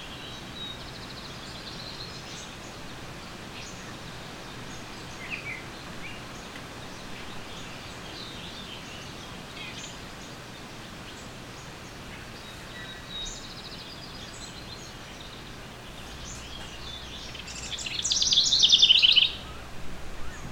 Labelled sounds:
Baltimore Oriole (Icterus galbula)
- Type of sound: song